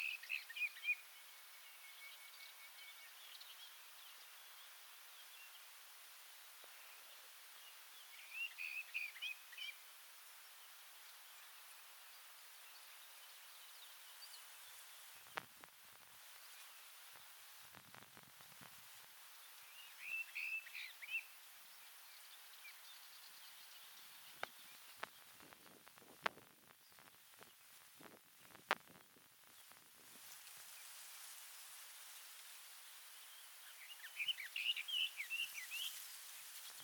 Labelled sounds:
Western Orphean Warbler (Curruca hortensis)
- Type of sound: song
- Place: Coscollada de l'Amigó. P.N. Serra de Marina. Badalona, Barcelona, Catalunya, Spain
- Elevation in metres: 300
- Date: 2017-05-13 08:00
- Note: Recording filtered to avoid background noise